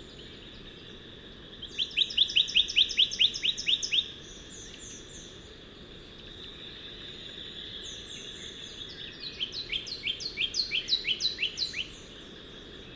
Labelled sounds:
Red-tailed Newtonia (Newtonia fanovanae)
- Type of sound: song